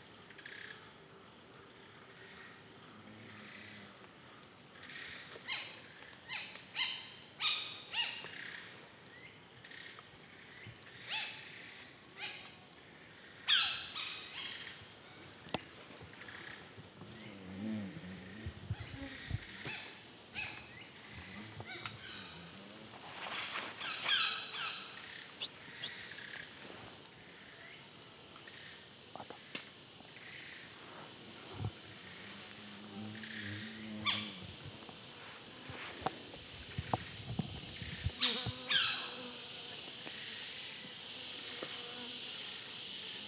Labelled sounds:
Black-necked Red Cotinga (Phoenicircus nigricollis)